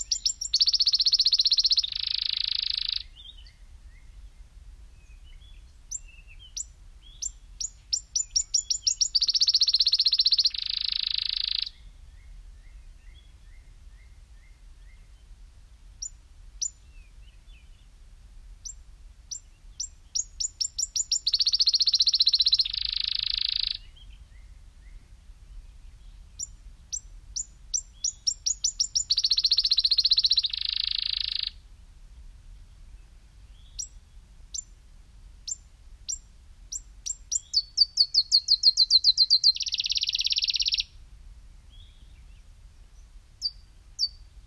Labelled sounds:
Knysna Warbler (Bradypterus sylvaticus)
- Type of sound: song
- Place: Knysna Local Municipality (near Pezula Private Estate), South Cape DC, Western Cape, South Africa
- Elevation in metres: 80
- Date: 2020-08-14 16:00